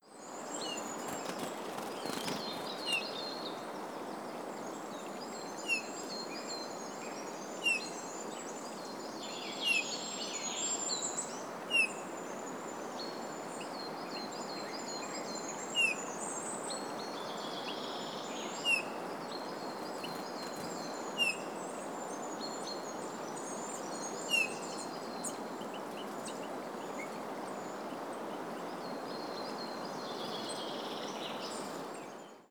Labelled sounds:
Eurasian Bullfinch (Pyrrhula pyrrhula)
- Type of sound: call
- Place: Sainte-Colombe-sur-Guette, Aude, Occitanie, France
- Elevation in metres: 1200
- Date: 2021-05-08 15:40